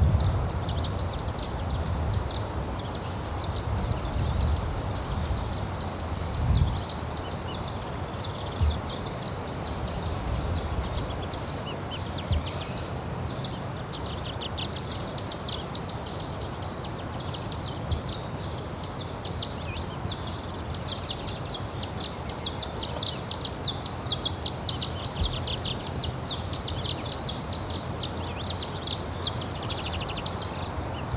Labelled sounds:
Violet-green Swallow (Tachycineta thalassina)
- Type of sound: song